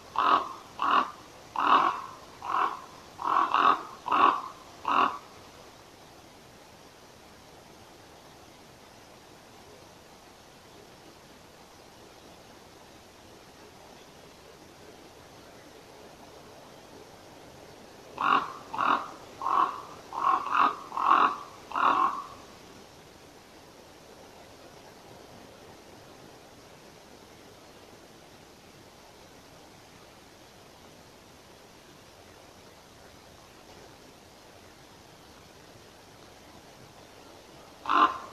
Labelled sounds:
Northern Raven (Corvus corax)
- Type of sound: call